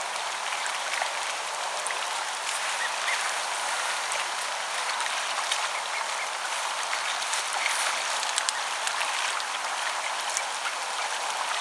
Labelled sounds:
Redhead (Aythya americana)
- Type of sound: call